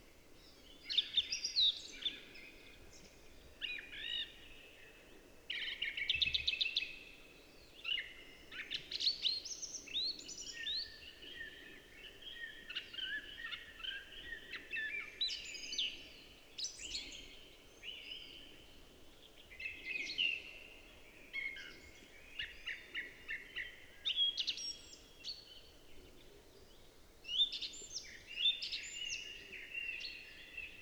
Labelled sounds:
Song Thrush (Turdus philomelos)
- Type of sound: song
- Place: Bäcksjön, Umeå, Västerbottens län, Sweden
- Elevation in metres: 70
- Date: 2018-04-29 19:00